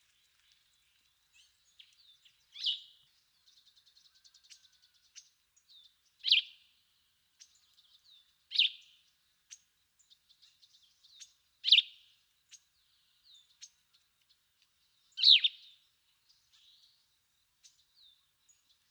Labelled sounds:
Plumbeous Vireo (Vireo plumbeus)
- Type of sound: song